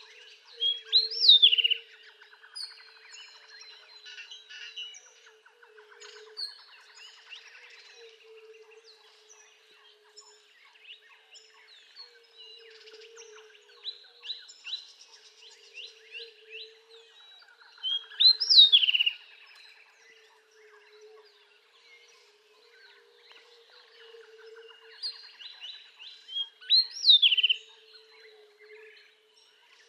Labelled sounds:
Happy Wren (Pheugopedius felix)